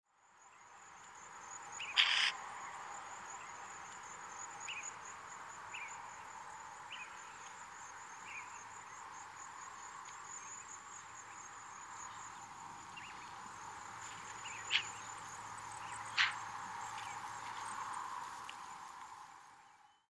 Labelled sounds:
Western Bowerbird (Chlamydera guttata)
- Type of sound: call
- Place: Milyering, Cape Range National Park, Exmouth, Australia
- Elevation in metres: 1
- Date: 2012-05-19 16:36
- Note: Alarm (or flight) calls of flushed birds.Recording equipment: Telinga Pro 7 Stereo Dat mic, sound devices 702